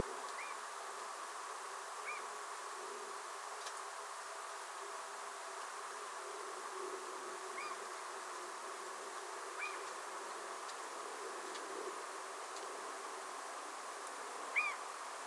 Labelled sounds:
Common Gull (Larus canus)
- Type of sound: flight call
- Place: Maarn, Utrechtse Heuvelrug, Utrecht, Netherlands
- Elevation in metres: 10
- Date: 2018-04-03 04:00